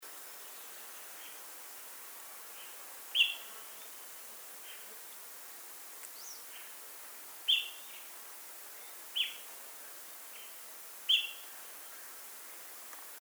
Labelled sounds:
Fawn-breasted Wren (Cantorchilus guarayanus)
- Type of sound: call
- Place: Jardin Botanico Santa Cruz, Bolivia
- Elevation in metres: 400
- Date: 2001-08-29 11:00